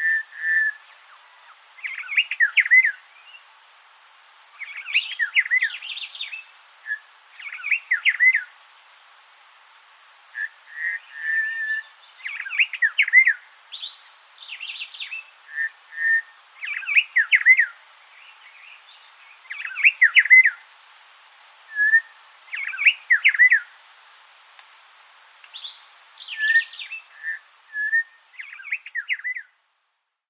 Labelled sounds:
Chorister Robin-Chat (Cossypha dichroa)
- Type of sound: song
- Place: Port Alfred, Eastern Cape, South Africa
- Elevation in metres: 0
- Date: 2015-09-23 10:07
- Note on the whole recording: Song incorporating mimicry, including calls of Grey Sunbird, Cape Starling, Red-fronted Tinkerbird, Southern Boubou and possibly Grey-headed Bushshrike